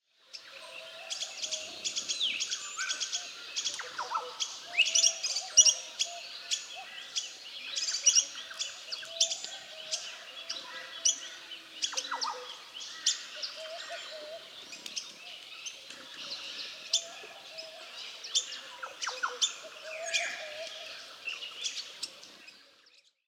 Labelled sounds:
Crimson Finch (Neochmia phaeton)
- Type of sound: call
- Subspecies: evangelinae
- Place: Twelve Mile Lagoon, Lakefield National Park, Queensland, Australia
- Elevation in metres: 50
- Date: 2018-09-02 07:00